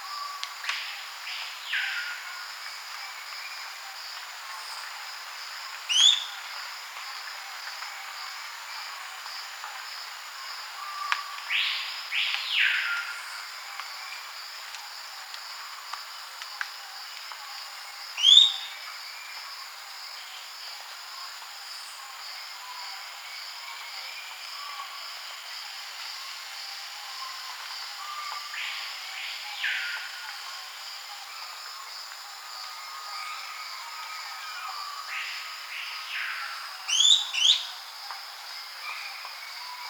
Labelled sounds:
Wedge-billed Woodcreeper (Glyphorynchus spirurus)
- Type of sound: call